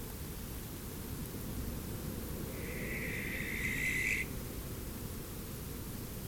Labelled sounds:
Western Barn Owl (Tyto alba)
- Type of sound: flight call, nocturnal flight call
- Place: Chesterton, Cambridge, United Kingdom
- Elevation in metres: 10
- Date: 2018-04-11 01:01